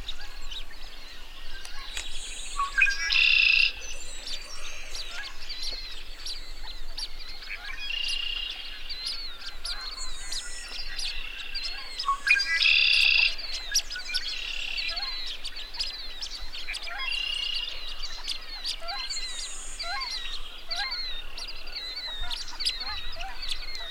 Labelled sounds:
Blåvingeand (Anas discors)
- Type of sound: call